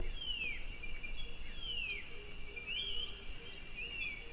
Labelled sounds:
Blue Cuckooshrike (Cyanograucalus azureus)
- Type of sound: call
- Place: Parc National d'Azagny, Ivory Coast
- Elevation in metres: 10
- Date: 2015-10-03 09:00
- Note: A male calling from the top of a big tree, in a secondary forest with many clearings in this part